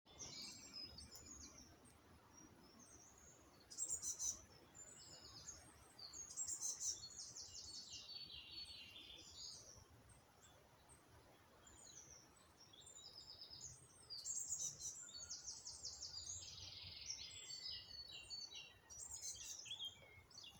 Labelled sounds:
Eurasian Blue Tit (Cyanistes caeruleus)
- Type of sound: call
- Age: adult
- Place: Arrondissement de Chartres (near Champhol), Eure-et-Loir, Centre-Val de Loire, France
- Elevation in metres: 130
- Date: 2021-04-28 10:21